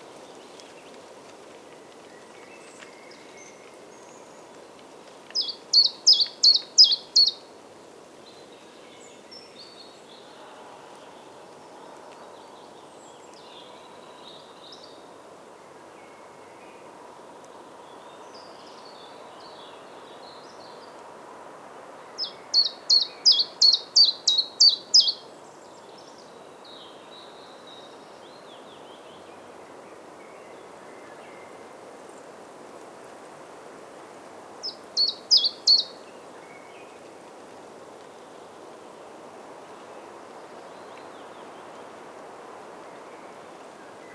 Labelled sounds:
Common Chiffchaff (Phylloscopus collybita)
- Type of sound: song